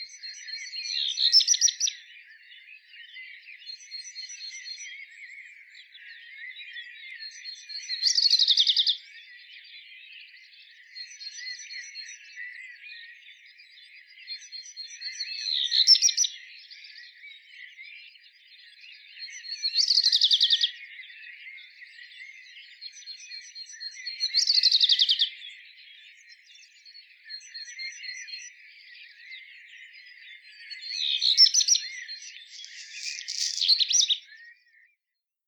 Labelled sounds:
Black Redstart (Phoenicurus ochruros)
- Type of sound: song